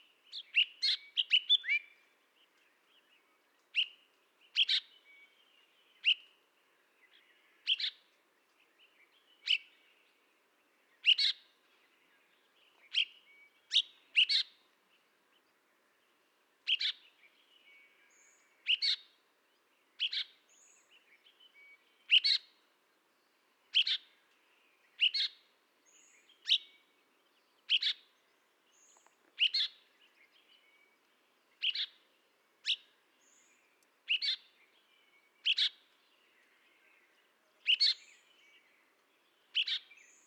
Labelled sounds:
Chestnut Bulbul (Hemixos castanonotus)
- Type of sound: song